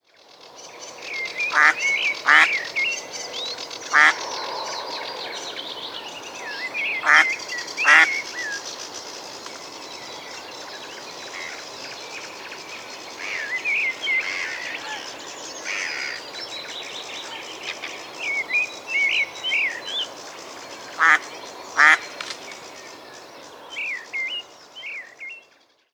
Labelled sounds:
Mallard (Anas platyrhynchos)
- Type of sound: alarm call
- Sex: female
- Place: Viikki-Vanhankaupunginlahti, Helsinki, Uusimaa, Finland
- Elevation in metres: 0
- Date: 2021-05-17 04:25